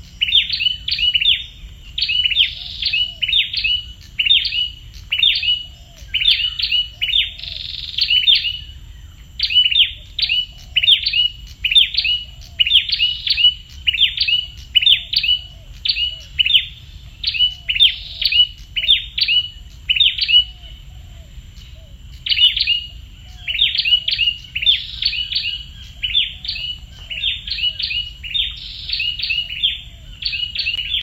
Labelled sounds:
Ashy Tailorbird (Orthotomus ruficeps)